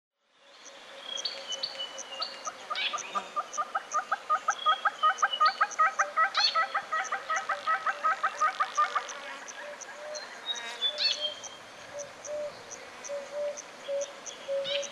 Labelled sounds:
Northern Red-billed Hornbill (Tockus erythrorhynchus)
- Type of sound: song
- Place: Sof Omar, Ethiopia
- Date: 2015-12-11 15:00